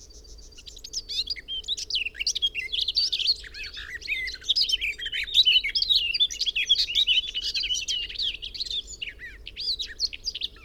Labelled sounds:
Garden Warbler (Sylvia borin)
- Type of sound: song